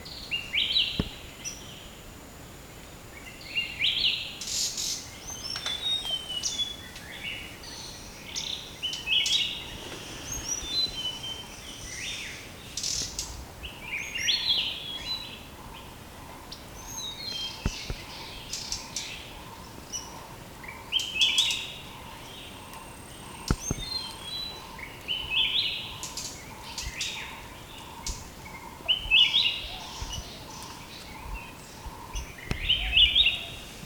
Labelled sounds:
Black-crested Bulbul (Rubigula flaviventris)
- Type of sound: song
- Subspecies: negata
- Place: Sai Yok, Sai Yok District, Kanchanaburi, Thailand
- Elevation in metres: 90
- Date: 2022-02-06 09:00